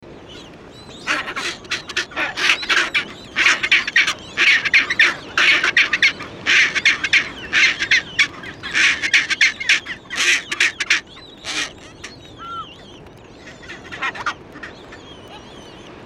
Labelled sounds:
Chinstrap Penguin (Pygoscelis antarcticus)
- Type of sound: call
- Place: Half Moon Island, South Shetland Islands, Antarctica
- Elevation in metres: 0
- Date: 2015-02-19 09:00
- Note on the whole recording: natural vocalization; calls from a pair of adults displaying, with high-pitched calls from begging juveniles in the background, from a large colony on loose, gravel slopes well above the ocean